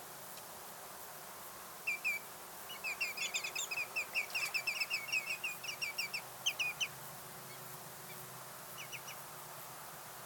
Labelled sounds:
Common Greenshank (Tringa nebularia)
- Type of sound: flight call
- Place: Arrondissement de Villefranche-sur-Saône (near Arnas), Rhône, Auvergne-Rhône-Alpes, France
- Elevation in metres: 190
- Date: 2021-08-18 02:00